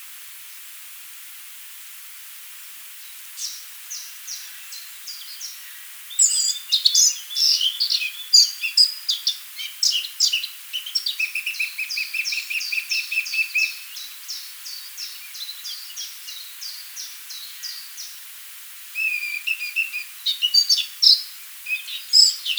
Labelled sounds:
Eurasian Blackcap (Sylvia atricapilla)